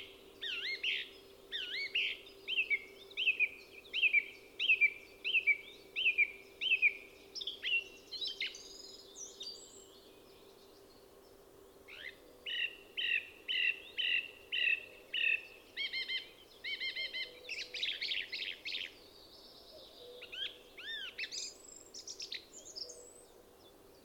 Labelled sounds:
Song Thrush (Turdus philomelos)
- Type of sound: song